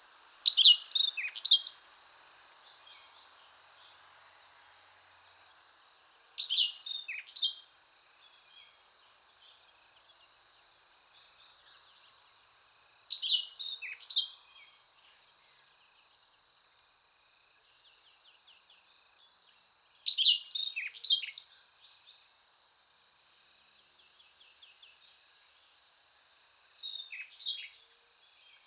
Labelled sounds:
Orange-billed Nightingale-Thrush (Catharus aurantiirostris)
- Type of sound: song
- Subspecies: melpomene
- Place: MEX OAX MONTE ALBAN, Mexico
- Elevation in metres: 1800
- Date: 2022-07-05 08:02